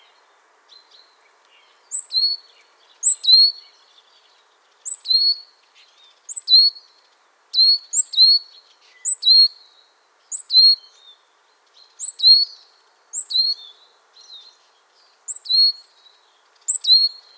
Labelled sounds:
Great Tit (Parus major)
- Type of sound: call, tsi-ping call
- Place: Gmina Hańsk (near Wojciechów), włodawski, lubelskie, Poland
- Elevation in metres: 160
- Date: 2019-03-20 09:00
- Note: Alternance de notes sur deux hauteurs différentes